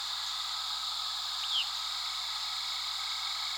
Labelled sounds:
Bicknell's Thrush (Catharus bicknelli)
- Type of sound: nocturnal flight call
- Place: Hazen St. 2 WB (near Norwich), Windsor County, Vermont, United States
- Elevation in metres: 170
- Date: 2022-09-29 03:45